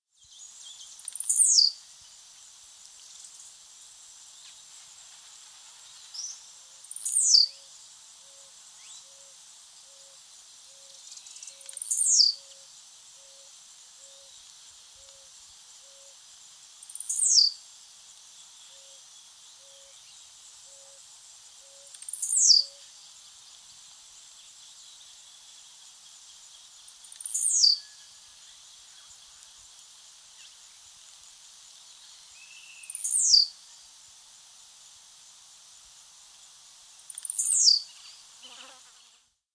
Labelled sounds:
Blue-black Grassquit (Volatinia jacarina)
- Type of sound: song
- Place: Morro de Calzada, San Martín, Peru
- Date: 2008-01-01 11:10
- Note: ID certainty 100%. (Archiv. tape 524 side A track 118 seq. A)